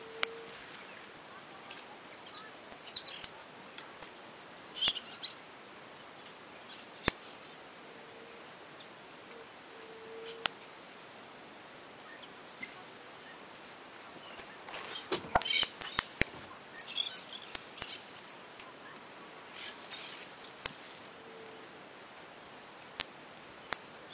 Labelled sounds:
Hooded Tanager (Nemosia pileata)
- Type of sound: call, song
- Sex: male
- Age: adult
- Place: Santa Rita do Novo Destino, Goiás, Chácara Jayrson, Brazil
- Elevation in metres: 500
- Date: 2020-06-08 15:16